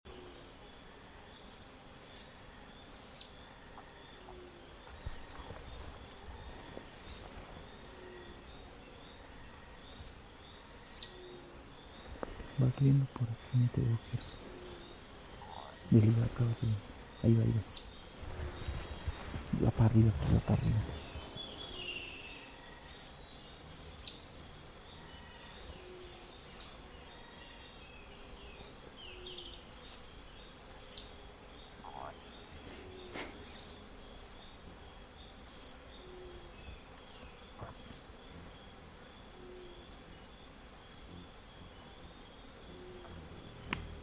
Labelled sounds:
White-naped Brushfinch (Atlapetes albinucha)
- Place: Vereda El Laurel, Hacienda Termópilas, Colombia
- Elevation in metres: 2250
- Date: 2002-02-27